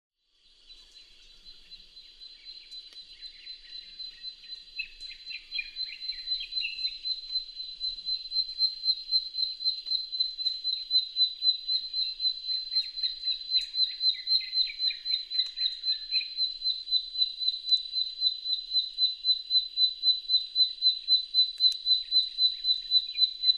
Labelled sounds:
Olive-green Camaroptera (Camaroptera chloronota)
- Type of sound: song
- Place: Buhoma, Bwindi Impenetrable Forest, Uganda
- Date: 2022-06-26 08:00
- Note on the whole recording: A very long song phrase !